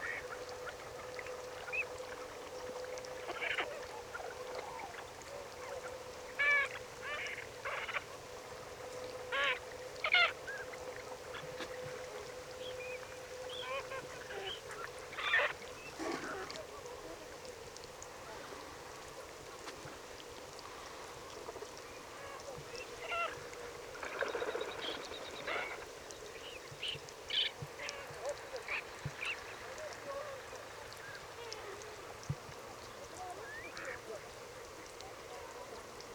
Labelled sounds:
White-winged Tern (Chlidonias leucopterus)
- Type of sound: flight call